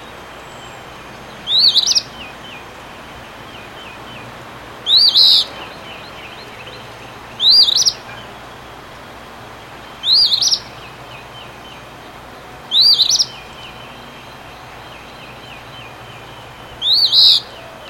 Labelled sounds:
Eastern Phoebe (Sayornis phoebe)
- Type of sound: song